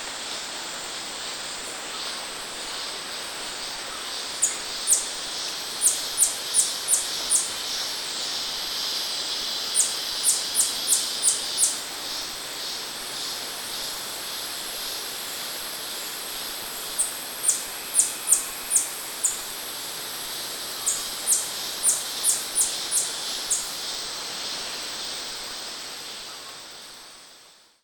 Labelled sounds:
Purple-chested Hummingbird (Polyerata rosenbergi)
- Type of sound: call